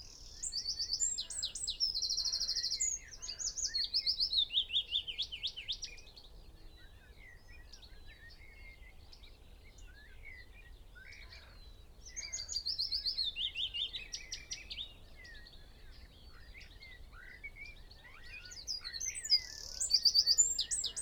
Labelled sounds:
Willow Warbler (Phylloscopus trochilus)
- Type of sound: song